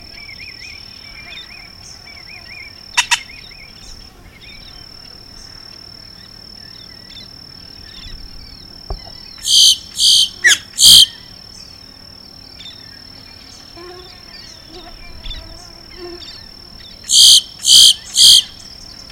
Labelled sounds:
Boat-tailed Grackle (Quiscalus major)
- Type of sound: call, song
- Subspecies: major
- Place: Lighthouse Road, Cameron Parish, Louisiana, United States
- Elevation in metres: 0
- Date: 2016-05-15 07:00